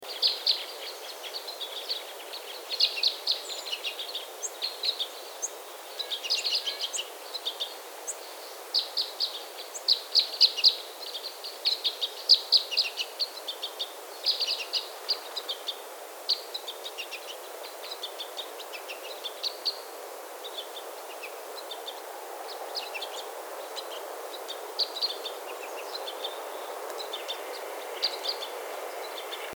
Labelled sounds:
Red Crossbill (Loxia curvirostra)
- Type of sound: call
- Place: Hinsdale County, Colorado, United States
- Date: 2007-07-04 05:45
- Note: 'type 3' individuals; 'type 5' individuals faintly audable in the background. This recording represents the first documented record of this type from Colorado